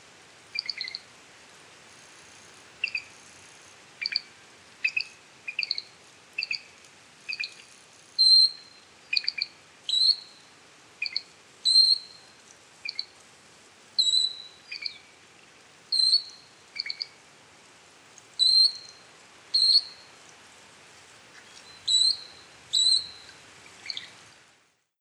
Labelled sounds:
Great Grey Shrike (Lanius excubitor)
- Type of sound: song